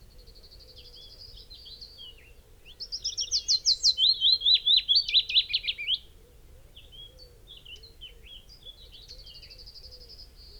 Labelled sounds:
Willow Warbler (Phylloscopus trochilus)
- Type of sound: song